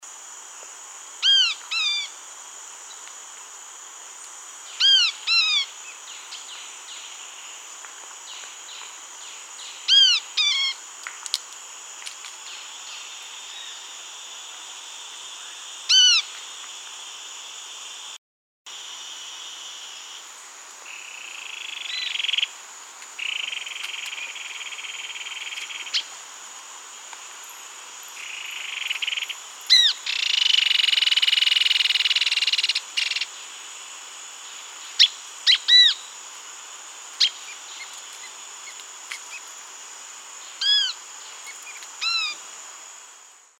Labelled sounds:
Guianan Streaked Antwren (Myrmotherula surinamensis)
- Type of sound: call, song
- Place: Serra do Navio, AP, Brazil
- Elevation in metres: 125
- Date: 2000-12-01 10:53
- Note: Degraded terra firme forest, by river. Calls by male and female and rattle loudsong by male, after playback